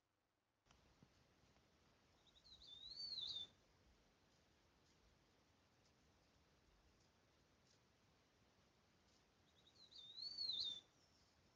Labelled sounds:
Aberrant Bush Warbler (Horornis flavolivaceus)
- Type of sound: song
- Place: Senchal Forest, Darjeeling, West Bengal, India
- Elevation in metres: 2500
- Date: 2017-04-27 14:30
- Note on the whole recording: Bird singing and feeding in bamboo stand, approx 2m height. Ssp. Seberi? Lemon-yellow breast and eyestripe, pinkish legs, orange lower mandible, shortish tail, no visible wingbar, olive upperparts, paler belly